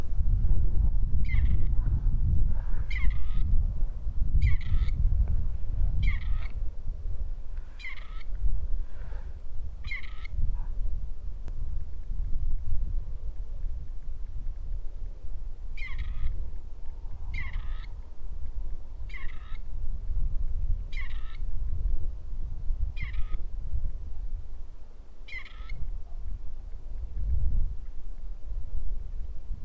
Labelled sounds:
Grey Partridge (Perdix perdix)
- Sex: male
- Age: adult
- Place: Region Hannover (near Uetze), Niedersachsen, Germany
- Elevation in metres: 50
- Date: 2021-04-27 21:35